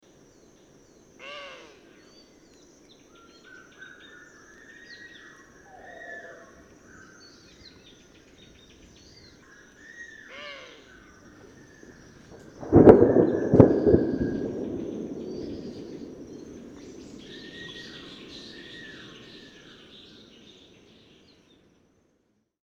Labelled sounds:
Giant Coua (Coua gigas)
- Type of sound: call
- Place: Zombitse NP, Toliara Prov., Madagascar
- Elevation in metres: 800
- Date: 2015-11-03 15:28